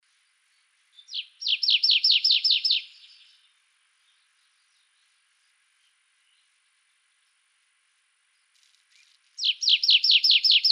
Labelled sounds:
Canyon Towhee (Melozone fusca)
- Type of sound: song
- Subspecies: mesoleuca
- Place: San Bernardino National Wildlife Refuge, Cochise County, Arizona, United States
- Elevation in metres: 1100
- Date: 2015-05-10 12:17
- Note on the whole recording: filtered loud pump